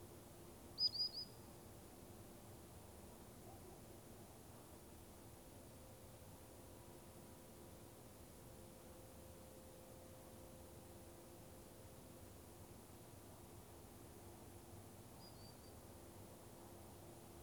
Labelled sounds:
Common Sandpiper (Actitis hypoleucos)
- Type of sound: flight call, nocturnal flight call
- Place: Landerneau, Finistère, Bretagne, France
- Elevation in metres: 70
- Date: 2022-04-30 01:30